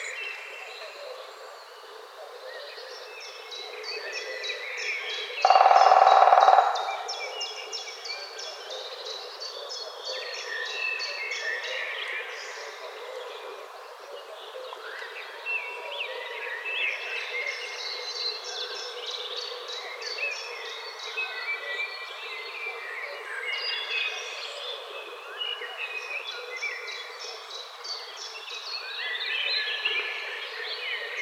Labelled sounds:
Grey-headed Woodpecker (Picus canus)